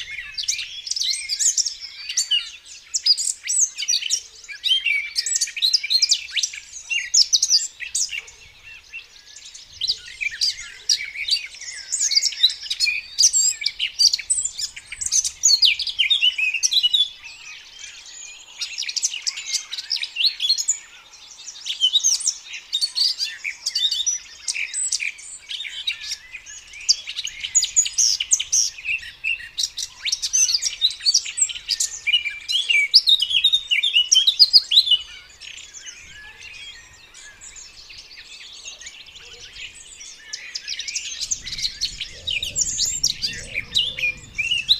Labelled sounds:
Eurasian Blackcap (Sylvia atricapilla)
- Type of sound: song